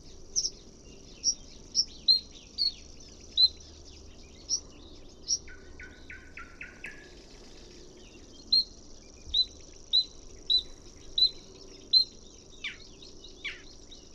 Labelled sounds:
Marsh Warbler (Acrocephalus palustris)